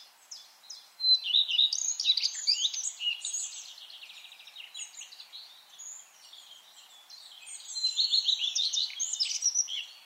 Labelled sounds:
Common Redstart (Phoenicurus phoenicurus)
- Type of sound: song